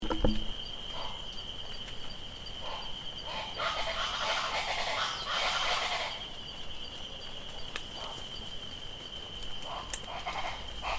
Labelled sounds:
Colombian Chachalaca (Ortalis columbiana)
- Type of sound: song
- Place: Heliconia, Antioquia, Colombia
- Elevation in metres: 1900
- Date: 2017-06-28 08:30
- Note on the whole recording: Almost sure that is the same group as in the other recordings from this day. I recorded them in forest edge on canopy. Recording distance was 15 meters